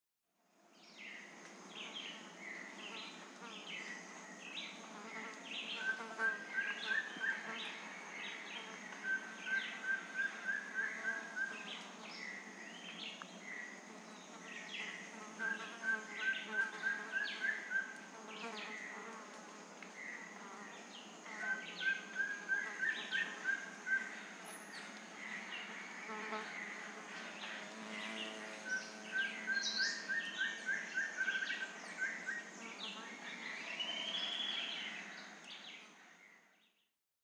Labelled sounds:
Wing-barred Piprites (Piprites chloris)
- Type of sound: song
- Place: Serra dos Carajás. Rio Parauapebas, Brazil
- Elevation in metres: 160
- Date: 2015-07-15 09:30